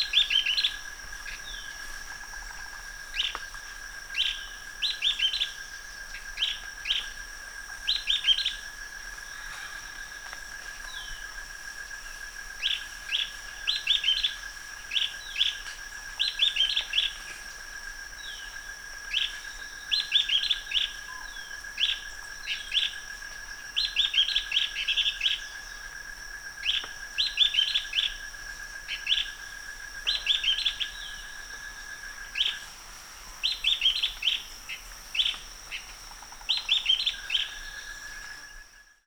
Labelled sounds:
Sooty-headed Tyrannulet (Phyllomyias griseiceps)
- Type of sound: song